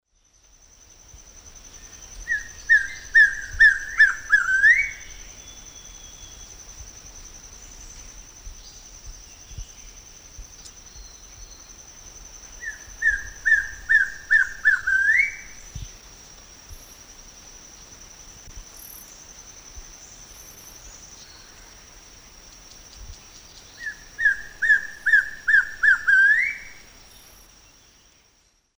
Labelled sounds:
Watkins's Antpitta (Grallaria watkinsi)
- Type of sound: song
- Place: Loja: El Limo, Ecuador
- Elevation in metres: 900